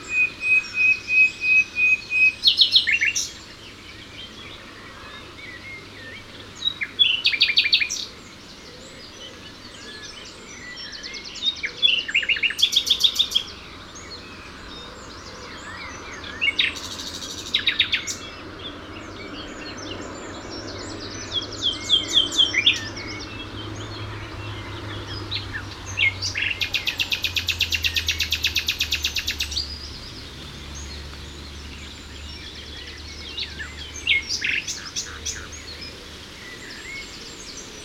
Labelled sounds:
Common Nightingale (Luscinia megarhynchos)
- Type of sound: song